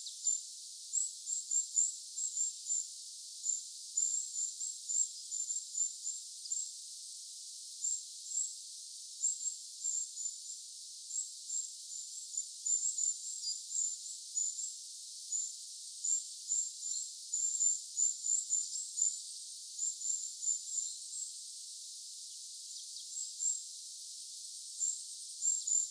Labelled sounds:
Goldcrest (Regulus regulus)
- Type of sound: call